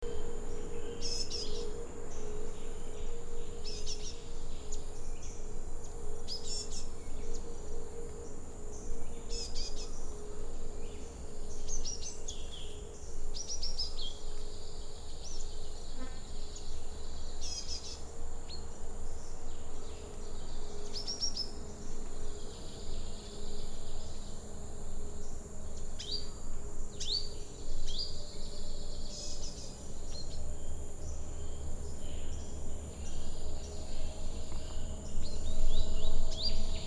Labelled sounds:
Cinereous Tit (Parus cinereus)
- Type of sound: call
- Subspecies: ambiguus
- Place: Lukut Mangroves, Negri Sembilan, Malaysia
- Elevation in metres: 2
- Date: 2011-05-05 08:50
- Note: more often called (Southern) Great Tit Parus cinereus ambiguus